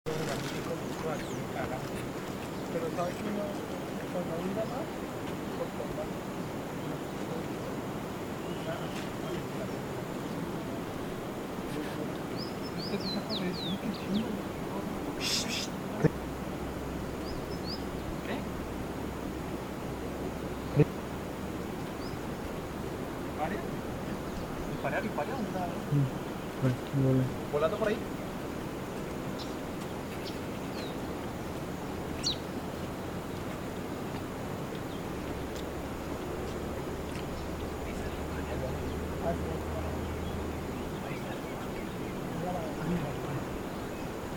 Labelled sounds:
Ruddy-breasted Seedeater (Sporophila minuta)
- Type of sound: song
- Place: Utica, Cundinamarca, Colombia
- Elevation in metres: 1200
- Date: 2011-10-08 08:00